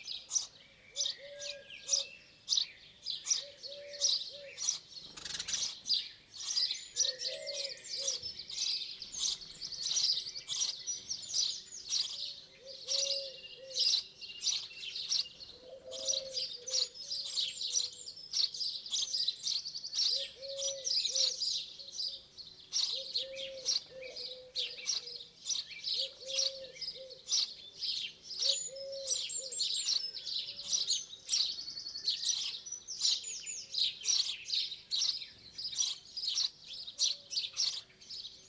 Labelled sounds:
Eurasian Tree Sparrow (Passer montanus)